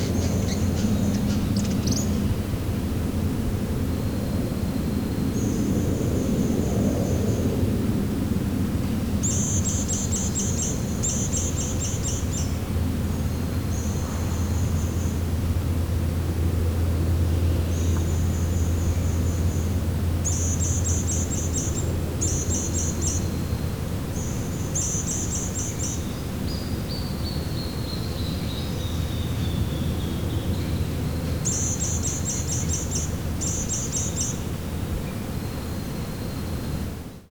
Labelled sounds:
White-throated Hummingbird (Leucochloris albicollis)
- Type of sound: call